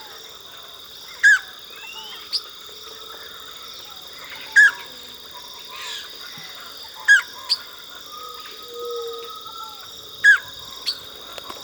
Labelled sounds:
Giant Cowbird (Molothrus oryzivorus)
- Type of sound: call
- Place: Aquidauana, Mato Grosso do Sul, Brazil
- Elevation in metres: 140
- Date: 2023-11-25 07:00